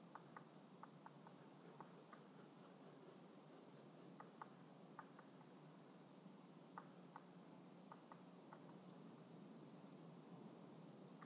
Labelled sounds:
Northern Raven (Corvus corax)
- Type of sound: call